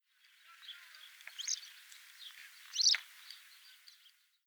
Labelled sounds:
Western Yellow Wagtail (Motacilla flava)
- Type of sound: flight call
- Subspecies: cinereocapilla
- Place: Schiermonnikoog, Schiermonnikoog, Friesland, Netherlands
- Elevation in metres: 0
- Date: 2017-05-05 13:00
- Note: Flushed to get it calling. In flock with thunbergi, flavissima, flava and alba